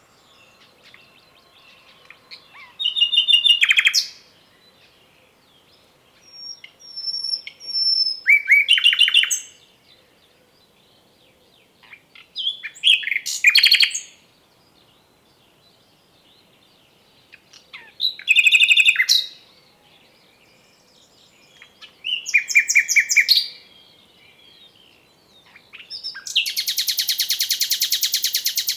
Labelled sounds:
Common Nightingale (Luscinia megarhynchos)
- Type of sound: song